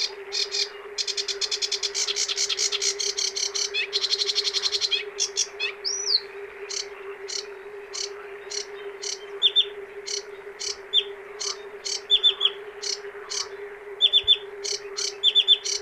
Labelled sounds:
Sedge Warbler (Acrocephalus schoenobaenus)
- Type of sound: song